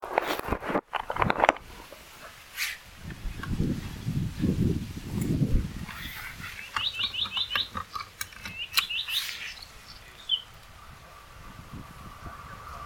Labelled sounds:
Blyth's Reed Warbler (Acrocephalus dumetorum)
- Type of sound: imitation, song, mimicry/imitation
- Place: Voorschoten, Voorschoten, Zuid-Holland, Netherlands
- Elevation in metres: 0
- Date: 2020-06-12 09:30